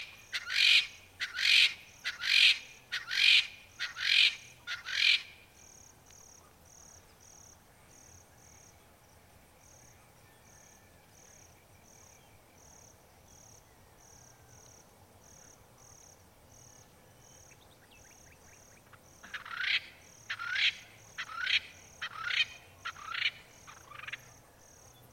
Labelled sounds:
Double-spurred Spurfowl (Pternistis bicalcaratus)
- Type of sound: song
- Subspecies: bicalcaratus
- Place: Yamoussoukro, Lacs, Ivory Coast
- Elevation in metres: 260
- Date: 2016-12-17 18:00